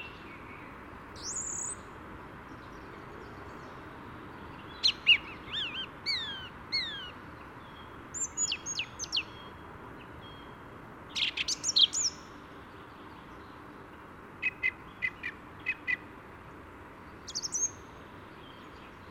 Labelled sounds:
Song Thrush (Turdus philomelos)
- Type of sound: song